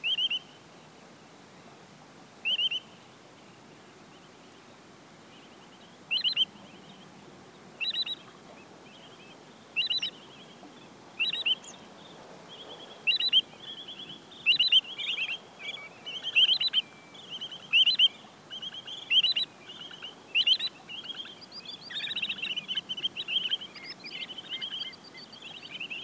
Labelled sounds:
Terek Sandpiper (Xenus cinereus)